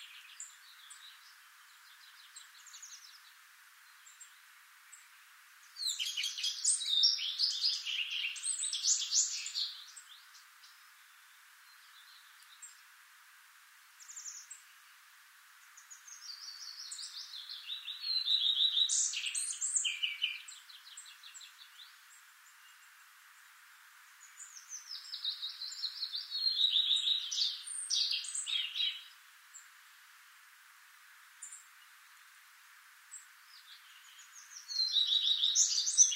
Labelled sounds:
Common Redstart (Phoenicurus phoenicurus)
- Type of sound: song